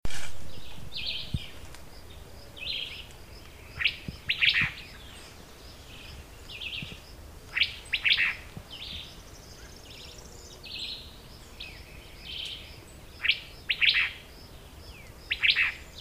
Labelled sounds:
Olivaceous Elaenia (Elaenia mesoleuca)
- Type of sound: Song
- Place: Alrededores Paso Centurión, Cerro Largo, Uruguay
- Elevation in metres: 65
- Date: 2011-11-02